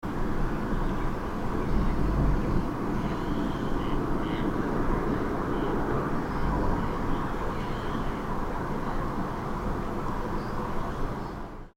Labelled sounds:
Corn Crake (Crex crex)
- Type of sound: nocturnal flight call
- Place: Helsinki, Helsinki, Uusimaa, Finland
- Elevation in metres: 40
- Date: 2021-06-16 01:00